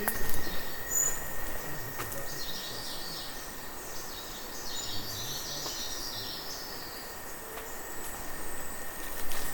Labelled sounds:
Lesser Greenlet (Pachysylvia decurtata)
- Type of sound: masl approx song
- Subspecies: decurtata
- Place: Bosque del Rio Tigre Lodge, Osa Peninsula, Costa Rica
- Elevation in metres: 80
- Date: 2020-03-05 10:30